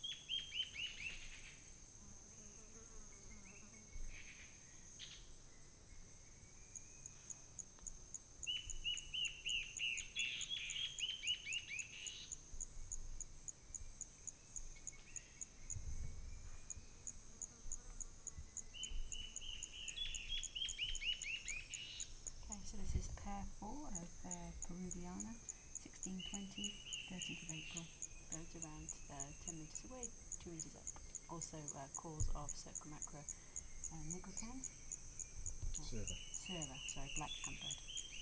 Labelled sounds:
Peruvian Warbling Antbird (Hypocnemis peruviana)
- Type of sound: song